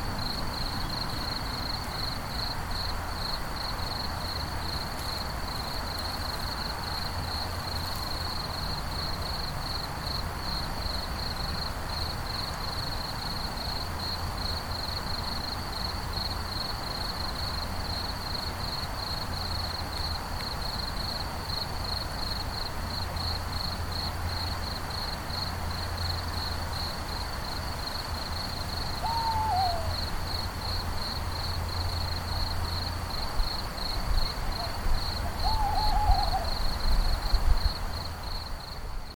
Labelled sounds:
Tawny Owl (Strix aluco)
- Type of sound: song